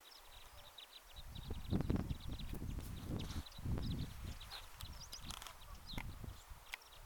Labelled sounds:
Red Crossbill (Loxia curvirostra)
- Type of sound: flight call
- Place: Great Britain (near Hathersage), Derbyshire, England, United Kingdom
- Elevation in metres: 320
- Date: 2020-07-15 11:00